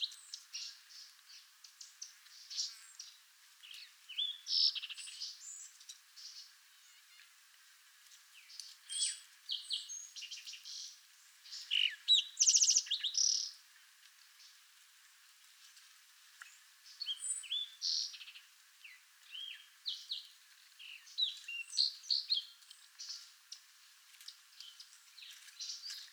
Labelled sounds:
Green-tailed Towhee (Pipilo chlorurus)
- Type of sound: song